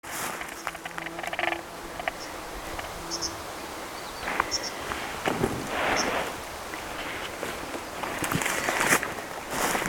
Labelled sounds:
Arctic Warbler (Phylloscopus borealis)
- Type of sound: call
- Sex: male
- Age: adult
- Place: Momskiy Natsional'nyy Ulus, Sakha Republic, Russian Federation
- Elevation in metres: 440
- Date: 2021-06-10 09:00